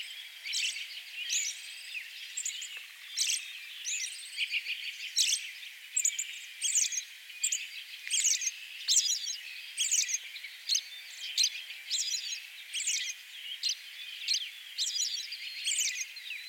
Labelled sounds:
American Robin (Turdus migratorius)
- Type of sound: song